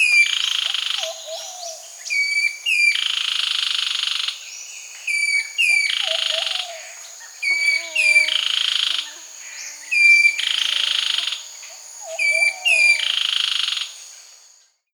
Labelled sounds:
Eastern Woodhaunter (Automolus subulatus)
- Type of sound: song